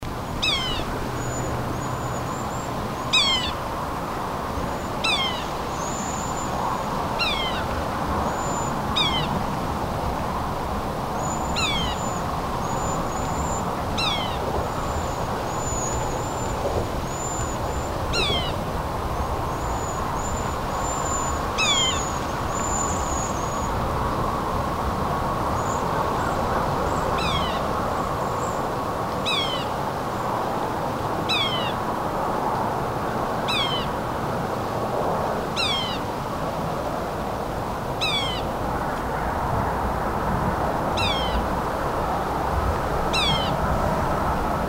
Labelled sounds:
Yellow-bellied Sapsucker (Sphyrapicus varius)
- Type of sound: call
- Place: Cherokee Removal Site, Blythe Ferry Rd., Tennessee, United States
- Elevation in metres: 120
- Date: 2011-11-30